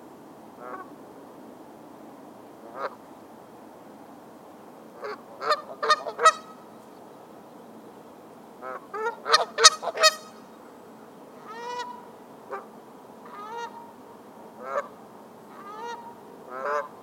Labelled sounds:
Canada Goose (Branta canadensis)
- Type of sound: call